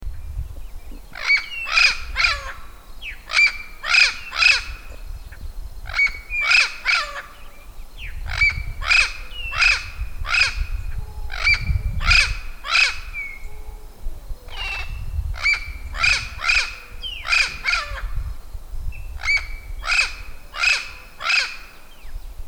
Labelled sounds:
Turquoise-fronted Amazon (Amazona aestiva)
- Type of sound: song
- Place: Selvíria, Mato Grosso do Sul, Brazil
- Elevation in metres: 360
- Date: 2012-07-03 08:00